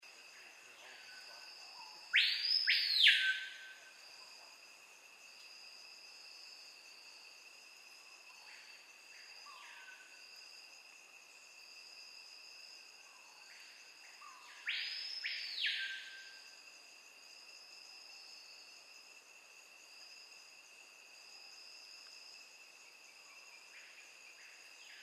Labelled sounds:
Screaming Piha (Lipaugus vociferans)
- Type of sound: song
- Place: Brownsweg, Brokopondo, Suriname
- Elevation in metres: 460
- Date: 2017-11-15 09:59